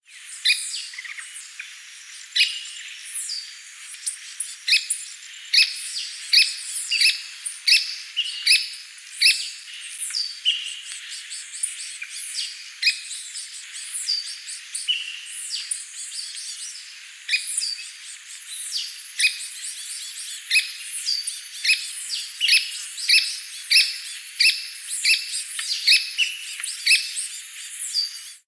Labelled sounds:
Red-rumped Woodpecker (Veniliornis kirkii)
- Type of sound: call
- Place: Caño Colorado, Monagas, Venezuela
- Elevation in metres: 0
- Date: 1995-01-15 07:30
- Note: ID certainty 100%. (Archiv. tape 15 side A track 22 seq. A)